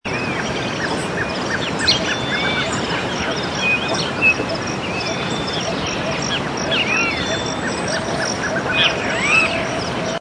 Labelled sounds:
Silvery-cheeked Antshrike (Sakesphorus cristatus)
- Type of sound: song
- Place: Porteiras, Altinho, Pernambuco, Brazil
- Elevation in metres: 460
- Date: 2005-12-26 05:50